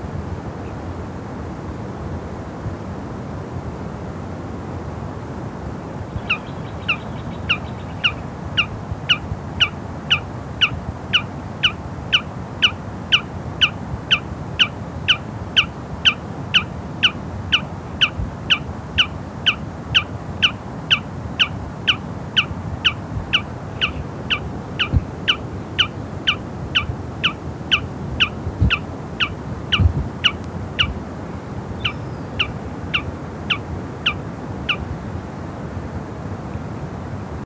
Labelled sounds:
'Ampay' Tapaculo (Scytalopus sp)
- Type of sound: single-note song